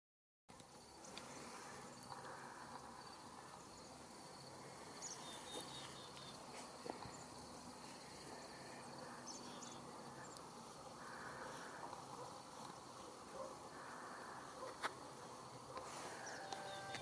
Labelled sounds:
Black-capped Chickadee (Poecile atricapillus)
- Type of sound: call
- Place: Vancouver Island (near Saanichton), Capital, British Columbia, Canada
- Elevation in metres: 0
- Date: 2021-08-20 19:00